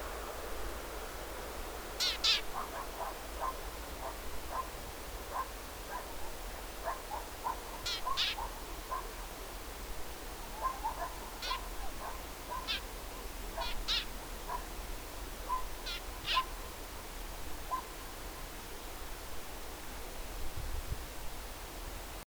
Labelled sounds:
Eurasian Tree Sparrow (Passer montanus)
- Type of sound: call